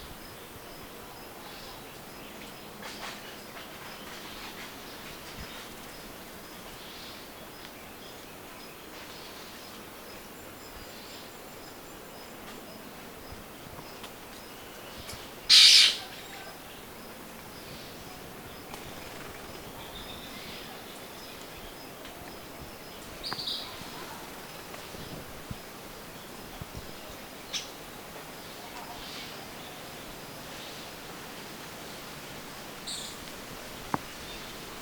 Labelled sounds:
Palmchat (Dulus dominicus)
- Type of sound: call